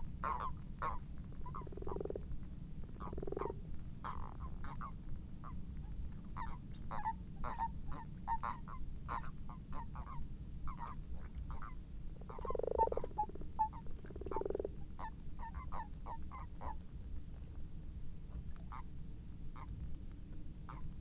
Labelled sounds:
Common Toad (Bufo bufo)
- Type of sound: advertisement call